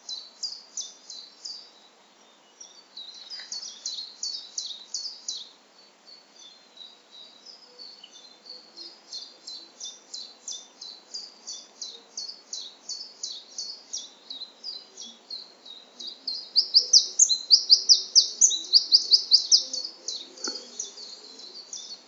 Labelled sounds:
Common Chiffchaff (Phylloscopus collybita)
- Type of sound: song